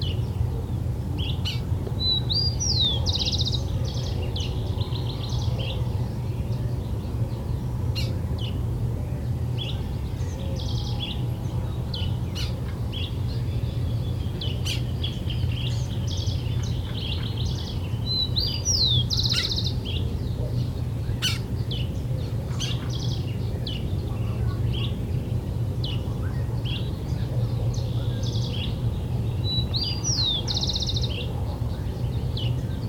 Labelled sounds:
Rufous-collared Sparrow (Zonotrichia capensis)
- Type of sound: song